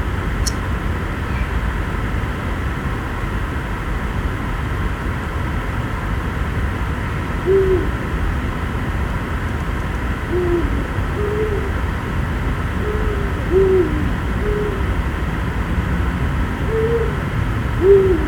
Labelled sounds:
Eurasian Eagle-Owl (Bubo bubo)
- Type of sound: song